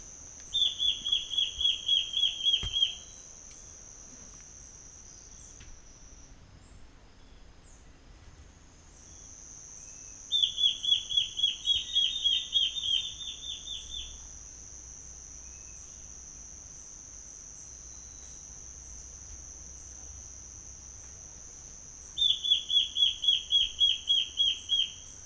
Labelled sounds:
Zeledon's Antbird (Percnostola zeledoni)
- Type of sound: song
- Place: Fortuna Forest Reserve, Chiriquí, Panama
- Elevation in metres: 1000
- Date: 2017-05-01 07:53
- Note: One antbird was about 7 m from us in full view; the other was down the hill out of view